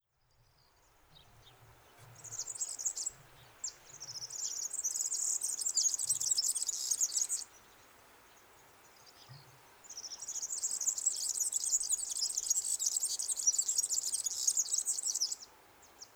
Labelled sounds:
European Serin (Serinus serinus)
- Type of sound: song
- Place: Sentina Natural Regional Reserve, San Benedetto del Tronto, AP, Italy
- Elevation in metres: 0
- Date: 2019-05-06 13:30
- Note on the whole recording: Singing from a small willow tree over a reed bed